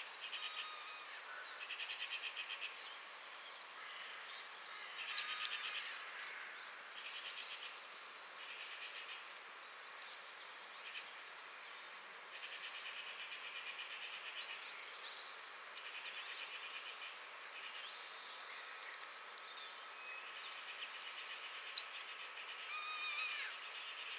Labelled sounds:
Common Chiffchaff (Phylloscopus collybita)